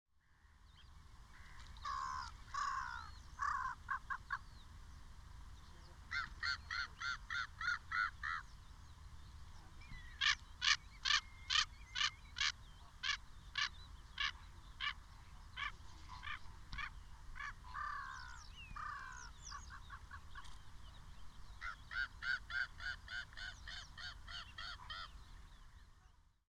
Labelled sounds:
Black-headed Gull (Chroicocephalus ridibundus)
- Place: Salines de Sant Antoni, Delta de l'Ebre, Spain
- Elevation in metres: 0
- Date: 2023-03-23 11:00